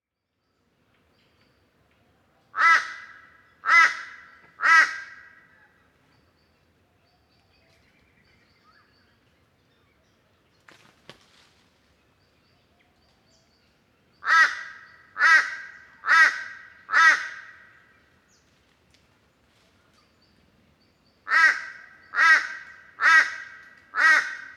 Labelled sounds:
Torresian Crow (Corvus orru)
- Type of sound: call
- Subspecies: cecilae
- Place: Coen River, Oyala Thumotang National Park, Queensland, Australia
- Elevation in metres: 80
- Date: 2018-08-30 08:00